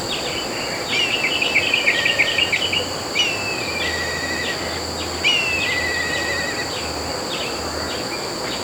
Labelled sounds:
Black Kite (Milvus migrans)
- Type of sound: flight call
- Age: adult
- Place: West Kolwa (near Kisumu), Kisumu Central, Kisumu County, Kenya
- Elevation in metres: 1100
- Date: 2023-06-07 07:00